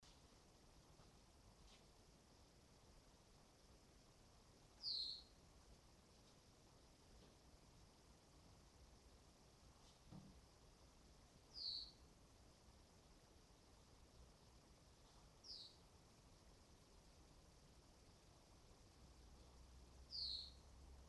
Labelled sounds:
Blue Whistling Thrush (Myophonus caeruleus)
- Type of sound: call
- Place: Sattal Ashram, Nainital, Uttarakhand, India
- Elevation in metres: 1400
- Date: 2016-12-22 06:59